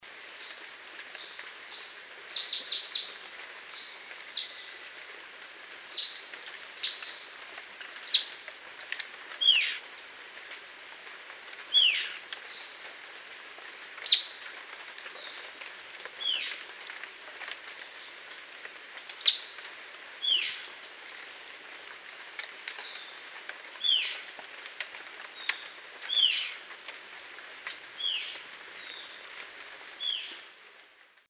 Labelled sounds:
Black-faced Antbird (Myrmoborus myotherinus)
- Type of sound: call
- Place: Guajará-Mirim, RO. c.20 km SE of Pakaas Palafitas Lodge, Brazil
- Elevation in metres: 130
- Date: 2003-03-30 08:17
- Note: Terra firme forest. Two different calls by a pair